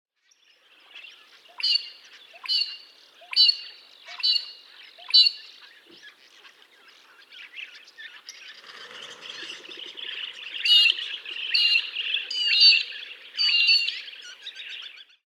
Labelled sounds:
Magpie-lark (Grallina cyanoleuca)
- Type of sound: song
- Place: Mount Wood Homestead area, Sturt NP, New South Wales, Australia
- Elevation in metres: 130
- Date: 2020-08-27 16:00